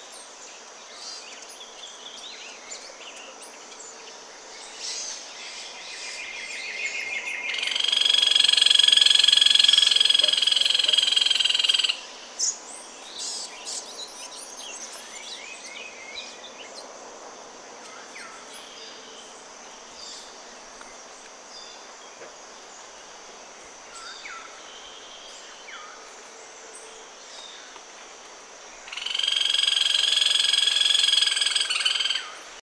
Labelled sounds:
Grey-crowned Woodpecker (Colaptes auricularis)
- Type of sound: song